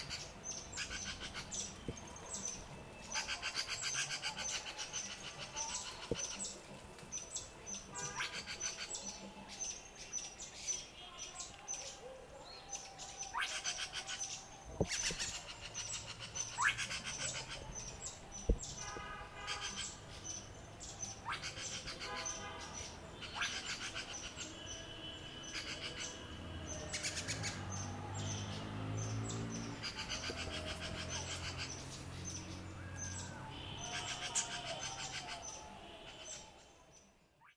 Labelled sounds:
Rusty-cheeked Scimitar Babbler (Erythrogenys erythrogenys)
- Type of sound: call